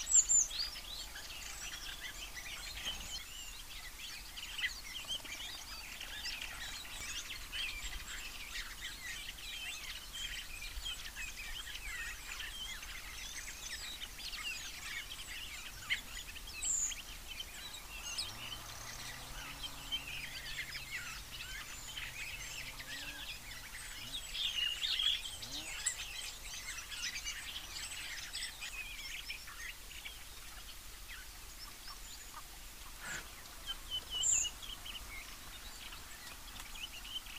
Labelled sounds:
Redwing (Turdus iliacus)